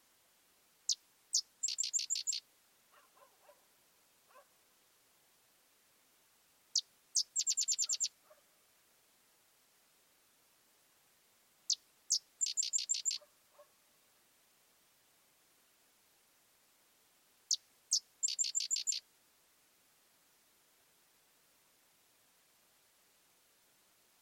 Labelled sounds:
Sedge Wren (Cistothorus stellaris)
- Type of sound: song